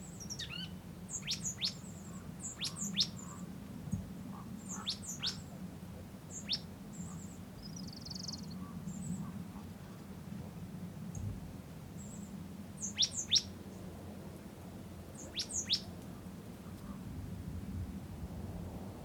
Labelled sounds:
Oak Titmouse (Baeolophus inornatus)
- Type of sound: song